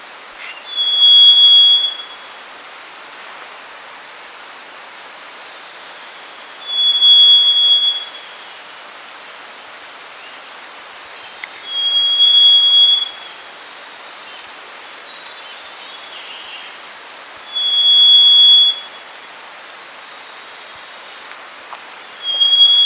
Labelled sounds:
Green Cochoa (Cochoa viridis)
- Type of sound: song
- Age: adult
- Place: Đạ M'Rong, Đam Rông, Lâm Đồng, Vietnam
- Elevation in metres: 1600
- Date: 2018-03-30 08:50
- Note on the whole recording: Immature male high up in tree. Along track through broadleaf evergreen forest near road DT 722